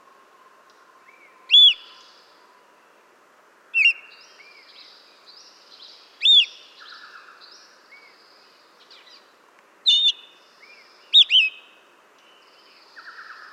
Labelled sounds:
Austral Thrush (Turdus falcklandii)
- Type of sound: song